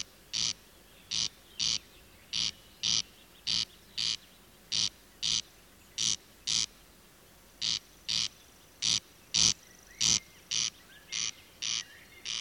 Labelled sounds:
Corn Crake (Crex crex)
- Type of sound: Song